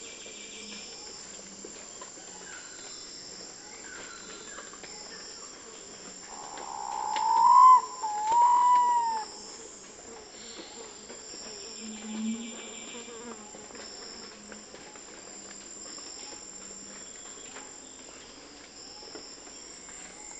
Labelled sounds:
North Moluccan Pitta (Erythropitta rufiventris)
- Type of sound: song